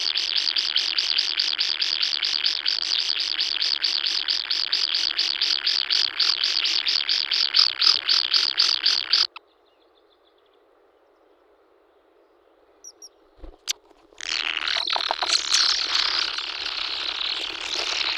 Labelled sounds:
Common Kingfisher (Alcedo atthis)
- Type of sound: begging call, hatchling or nestling
- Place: Västra Götalands län, Sweden
- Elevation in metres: 90
- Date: 2019-05-30 04:31